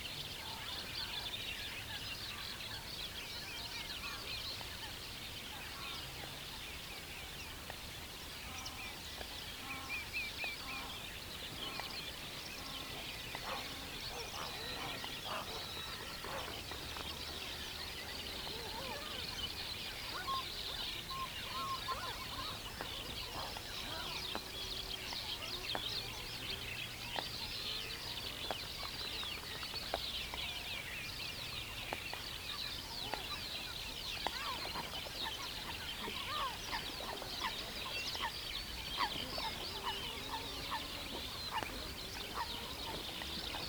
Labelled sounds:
Eurasian Coot (Fulica atra)